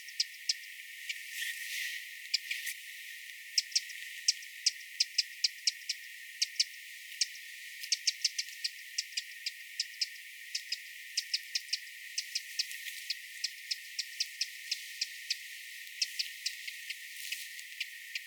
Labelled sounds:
Eurasian Wren (Troglodytes troglodytes)
- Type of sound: alarm call